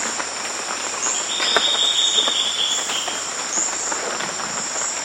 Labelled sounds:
Scaly-throated Leaftosser (Sclerurus guatemalensis)
- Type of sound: call
- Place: Pipeline Road (Camino del Oleoducto), after entrance gate; Colon Province, Panama
- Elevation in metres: 70
- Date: 2012-08-08 09:30